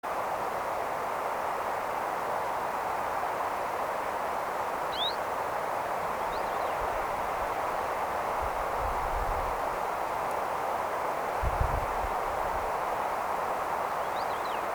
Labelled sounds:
Common Rosefinch (Carpodacus erythrinus)
- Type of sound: call
- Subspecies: grebnitskii
- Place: Momskiy Natsional'nyy Ulus, Sakha Republic, Russian Federation
- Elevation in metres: 1200
- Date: 2021-06-28 07:00